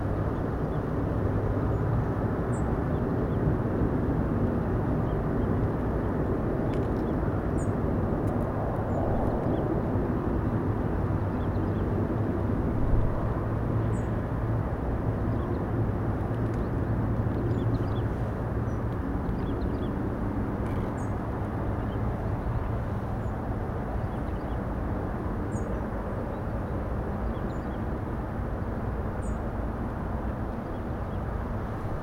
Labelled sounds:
Woodlark (Lullula arborea)
- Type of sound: flight call
- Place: Bodegraven, Bodegraven-Reeuwijk, Zuid-Holland, Netherlands
- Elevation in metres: 0
- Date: 2021-11-05 9:48